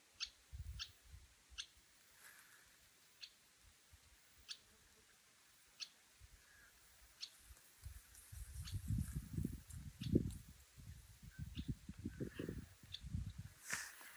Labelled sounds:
African Goshawk (Accipiter tachiro)
- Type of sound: call